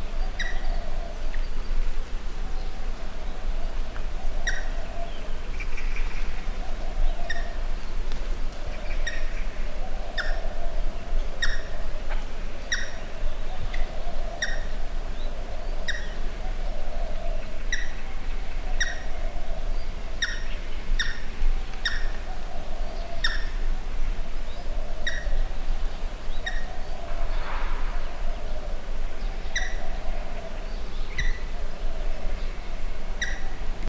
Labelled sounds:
Brown Eared Pheasant (Crossoptilon mantchuricum)
- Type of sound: call